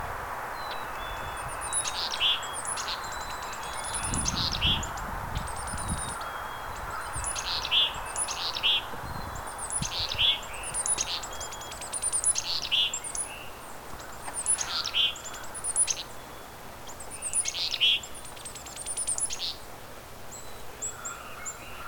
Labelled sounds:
Black-capped Chickadee (Poecile atricapillus)
- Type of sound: call
- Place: United States Michigan, Dexter-Huron Metropark, United States
- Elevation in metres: 220
- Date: 2007-03-08